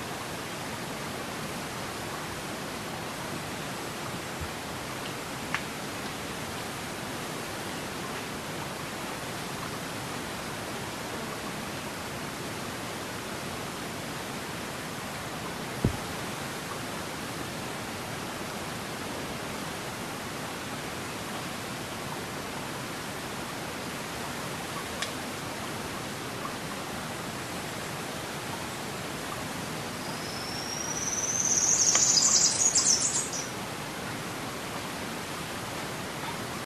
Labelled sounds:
Three-striped Warbler (Basileuterus tristriatus)
- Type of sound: song